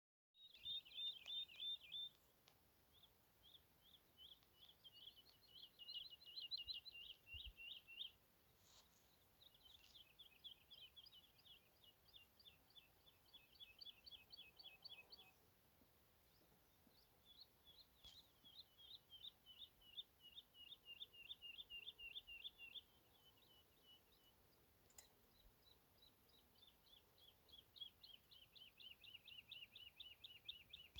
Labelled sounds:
Woodlark (Lullula arborea)
- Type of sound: song
- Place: Casali del Manco, Province of Cosenza, Calabria, Italy
- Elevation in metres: 1400
- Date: 2022-03-24 13:25